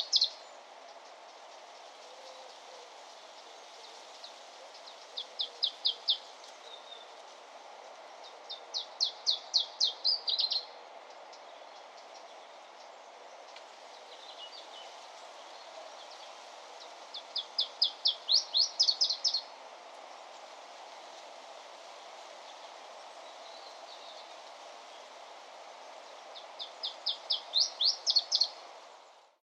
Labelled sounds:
Iberian Chiffchaff (Phylloscopus ibericus)
- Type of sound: song